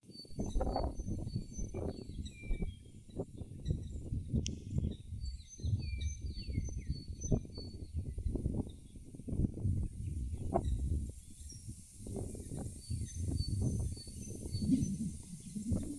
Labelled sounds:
Forest Wagtail (Dendronanthus indicus)
- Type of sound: song
- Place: Shanghai, Shanghai, China
- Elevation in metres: 0
- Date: 2023-05-18 10:44